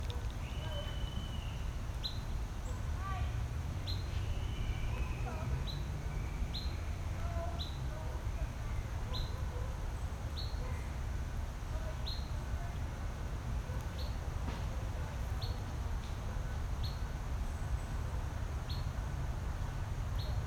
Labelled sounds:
Hammond's Flycatcher (Empidonax hammondii)
- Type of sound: call
- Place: Fort Collins, Larimer County, Colorado, United States
- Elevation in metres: 1600
- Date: 2017-09-27 15:30
- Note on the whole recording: Migrant in a thin strip of riparian habitat in residential neighborhood. Unmodified recording